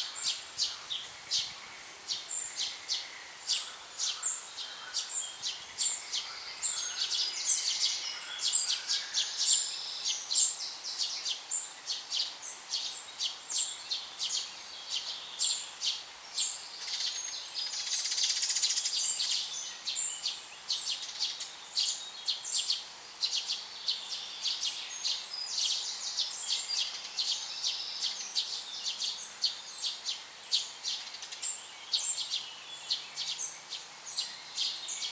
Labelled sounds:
Eurasian Tree Sparrow (Passer montanus)